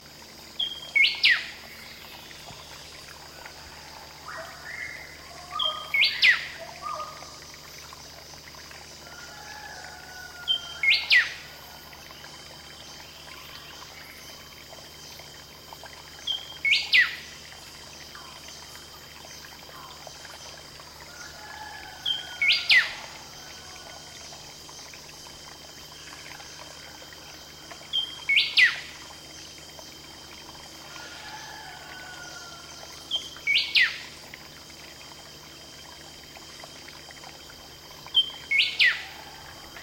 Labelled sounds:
Black-sided Robin (Poecilodryas hypoleuca)
- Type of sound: song
- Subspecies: hypoleuca
- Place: Tangguh, West Papua, Indonesia
- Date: 2002-03-25 06:00